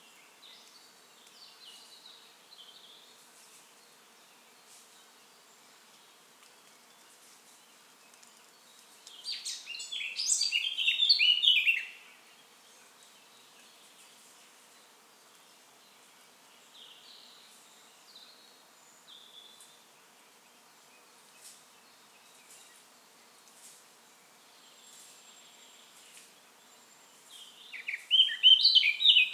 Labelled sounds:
Eurasian Blackcap (Sylvia atricapilla)
- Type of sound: song